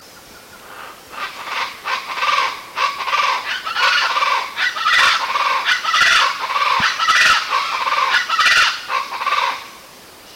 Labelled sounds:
White-bellied Chachalaca (Ortalis leucogastra)
- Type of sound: song
- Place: El Rosario, Chinandega, Nicaragua
- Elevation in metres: 70
- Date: 2016-02-03 08:00
- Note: La Salvia